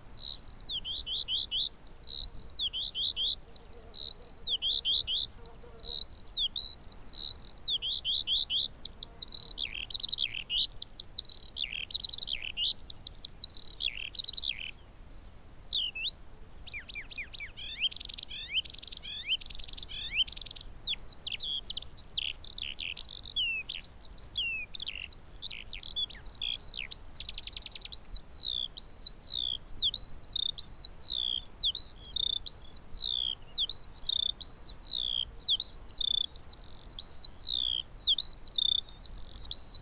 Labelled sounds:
Eurasian Skylark (Alauda arvensis)
- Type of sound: song